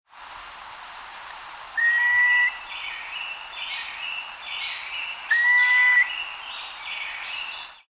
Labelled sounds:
Bicolored Antpitta (Grallaria rufocinerea)
- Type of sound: call
- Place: R.N. Rio Blanco, Caldas, Colombia
- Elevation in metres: 2600
- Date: 2009-12-29 08:30